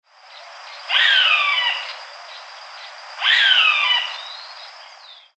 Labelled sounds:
Roadside Hawk (Rupornis magnirostris)
- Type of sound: song
- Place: Reserva Otamendi, Campana, Buenos Aires, Argentina
- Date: 2001-11-22